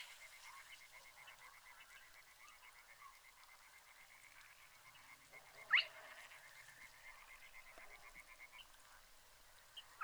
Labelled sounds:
Spotted Crake (Porzana porzana)
- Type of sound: song